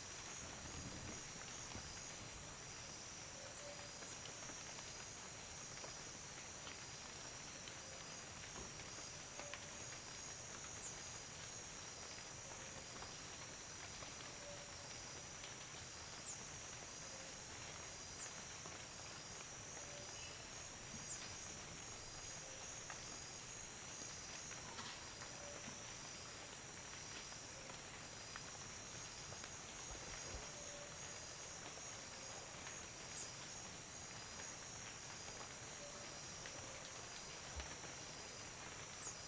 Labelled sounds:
Blue Dacnis (Dacnis cayana)